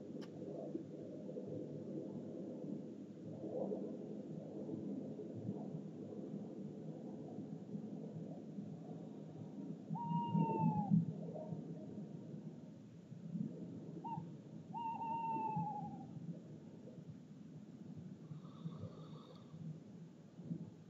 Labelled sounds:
Tawny Owl (Strix aluco)
- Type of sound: song